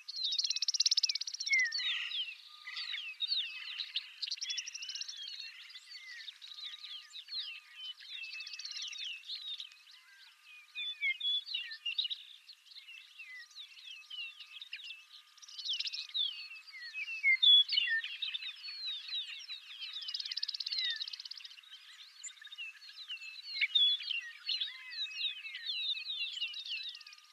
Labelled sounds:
Western Meadowlark (Sturnella neglecta)